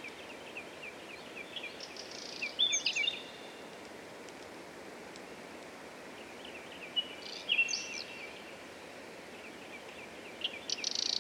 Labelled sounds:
Whinchat (Saxicola rubetra)
- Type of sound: song